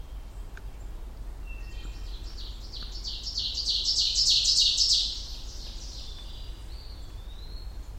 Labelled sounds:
Ovenbird (Seiurus aurocapilla)
- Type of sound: song
- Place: Millbury, Worcester, Massachusetts, United States
- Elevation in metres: 170
- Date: 2013-06-27 09:00